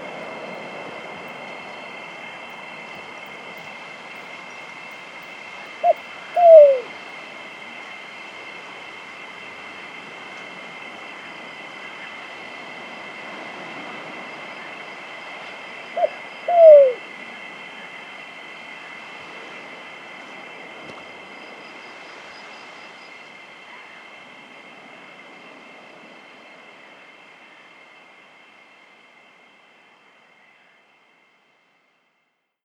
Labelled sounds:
Northern White-faced Owl (Ptilopsis leucotis)
- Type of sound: song